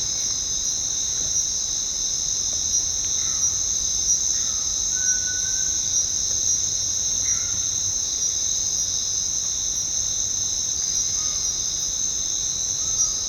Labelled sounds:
Thicket Tinamou (Crypturellus cinnamomeus)
- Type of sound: song